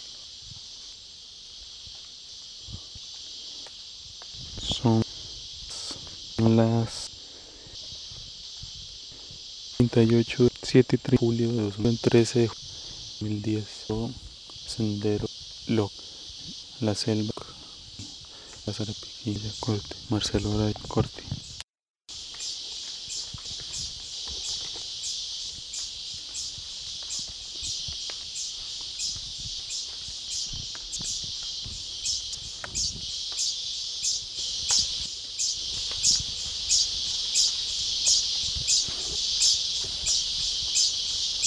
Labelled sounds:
Long-billed Hermit (Phaethornis longirostris)
- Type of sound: song